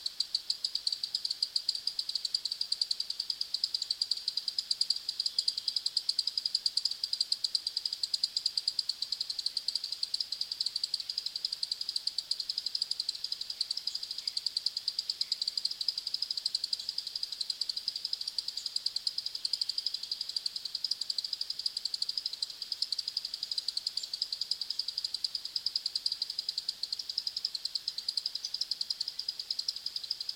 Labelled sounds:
Violet-capped Woodnymph (Thalurania glaucopis)
- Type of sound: song